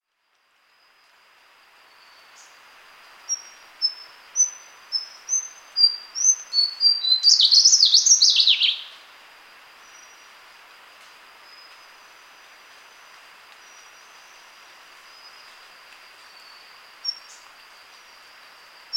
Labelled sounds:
Slaty-bellied Tesia (Tesia olivea)
- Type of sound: song
- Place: KM 34.5 Trail, Doi Inthanon National Park, Thailand
- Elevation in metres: 1600
- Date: 2014-07-08 16:30